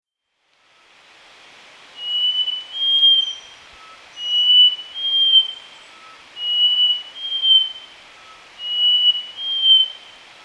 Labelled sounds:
Chestnut-breasted Wren (Cyphorhinus thoracicus)
- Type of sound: song
- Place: Santuario Otun-Quimbaya, Pereira, Tolima, Colombia
- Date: 2011-02-11 09:00